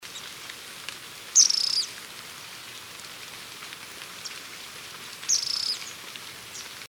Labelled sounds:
Cinnamon Flycatcher (Pyrrhomyias cinnamomeus)
- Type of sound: call
- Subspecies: pyrrhopterus
- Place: Napo: Valle Hermosa, Hacienda Aragón, Ecuador
- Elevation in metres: 2235
- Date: 1993-10-13